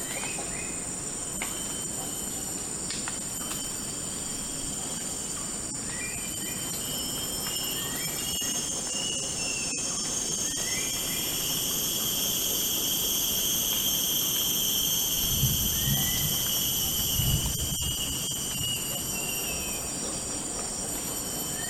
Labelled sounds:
Changeable Hawk-Eagle (Nisaetus cirrhatus)
- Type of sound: call